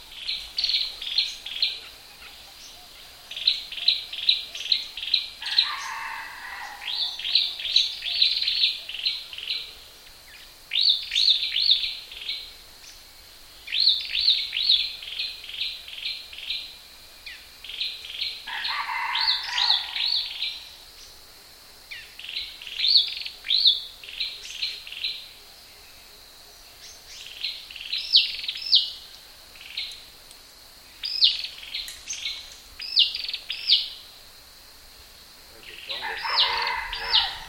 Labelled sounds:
Dark-necked Tailorbird (Orthotomus atrogularis)
- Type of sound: call
- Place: Tmat Boey, Preah Vihear Province, Cambodia
- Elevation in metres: 70
- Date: 2015-02-07 09:00